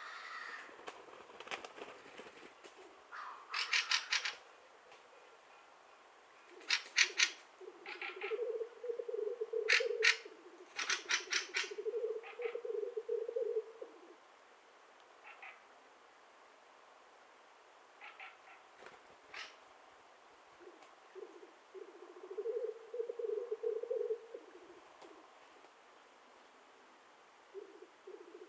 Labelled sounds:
Black Grouse (Lyrurus tetrix)